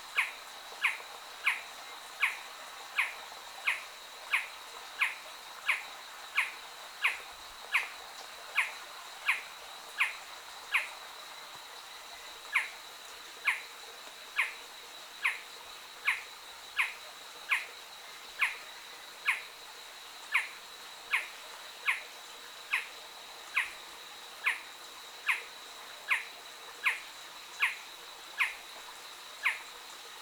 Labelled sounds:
Rufous-vented Tapaculo (Scytalopus femoralis)
- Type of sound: song